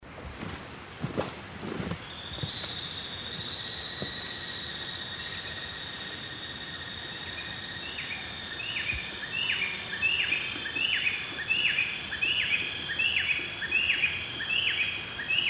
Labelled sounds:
Santa Marta Tapaculo (Scytalopus sanctaemartae)
- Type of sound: song
- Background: Henicorhina (song)
- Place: Magdalena: San Lorenzo ridge, Sierra Nevada de Santa Marta, Colombia
- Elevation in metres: 1780
- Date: 2007-02-05 07:30
- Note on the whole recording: First 23 s natural, rest after playback. Humid forest. Krabbe (2008) cut 6. Tape reference: B 148-151, 153-158, -161